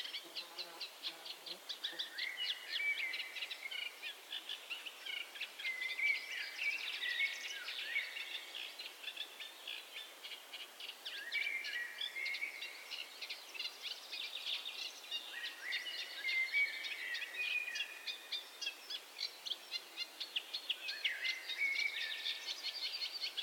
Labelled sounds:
Eurasian Reed Warbler (Acrocephalus scirpaceus)
- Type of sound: song